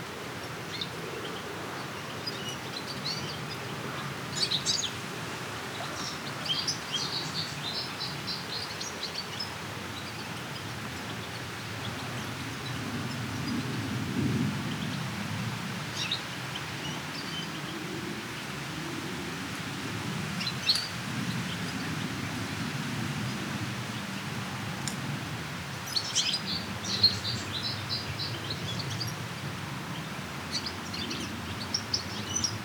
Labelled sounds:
European Goldfinch (Carduelis carduelis)